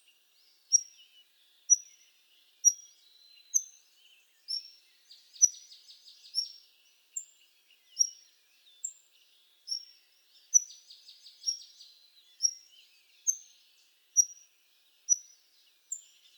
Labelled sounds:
Blue-throated Mountaingem (Lampornis clemenciae)
- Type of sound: song